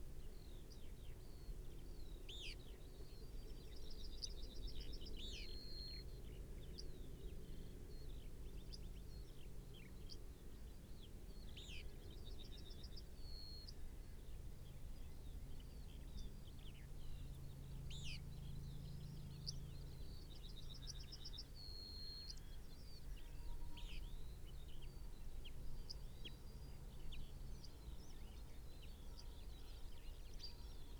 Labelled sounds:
Corn Bunting (Emberiza calandra)
- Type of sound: call
- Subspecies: calandra
- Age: adult
- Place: Ryedale District (near West Lutton), North Yorkshire, England, United Kingdom
- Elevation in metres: 100
- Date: 2022-07-10 07:06
- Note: Corn bunting ... call ... not edited ... background noise